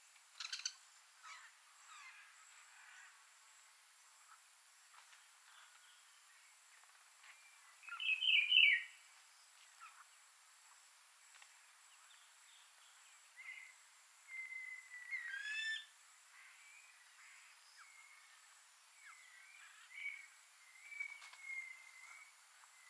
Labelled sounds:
Rufous-browed Peppershrike (Cyclarhis gujanensis)